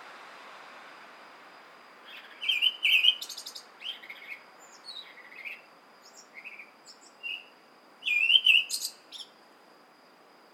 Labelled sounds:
Olive Thrush (Turdus olivaceus)
- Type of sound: dawn song